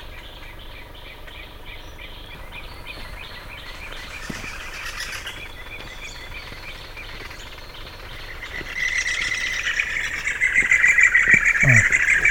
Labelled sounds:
White-headed Wood Hoopoe (Phoeniculus bollei)
- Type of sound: call
- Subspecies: jacksoni
- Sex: male
- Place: Castle Lodge Mount Kenya, Kenya
- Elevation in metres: 2100
- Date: 2023-04-05 08:00